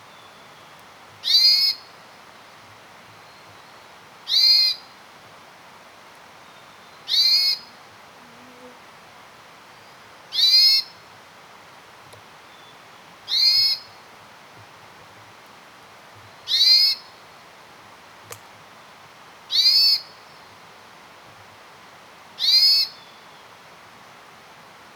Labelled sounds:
Hermit Thrush (Catharus guttatus)
- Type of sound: call
- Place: Black Tusk, Squamish, Canada
- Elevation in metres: 1500
- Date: 2019-07-11 20:30
- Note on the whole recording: Calling on the top of a Douglas-fir tree. Flew away at the end of the recording